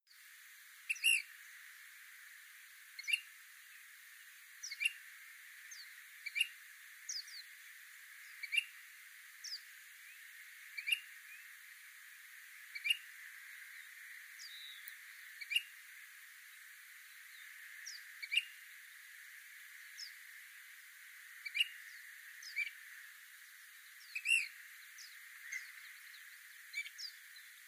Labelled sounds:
Ash-throated Flycatcher (Myiarchus cinerascens)
- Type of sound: call
- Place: Yuma East Wetlands, Yuma, Arizona, United States
- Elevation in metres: 40
- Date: 2020-04-20 07:30